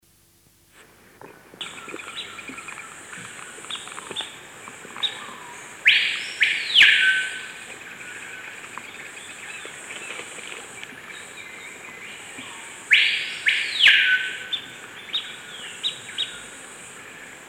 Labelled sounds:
Screaming Piha (Lipaugus vociferans)
- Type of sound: song
- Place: Napo: Campococha area, Ecuador
- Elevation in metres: 640
- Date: 1995-09-29 11:30